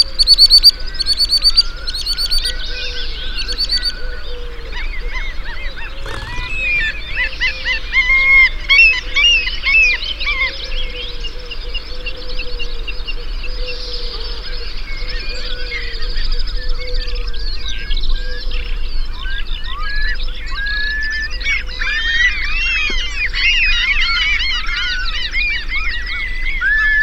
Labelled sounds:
Common Sandpiper (Actitis hypoleucos)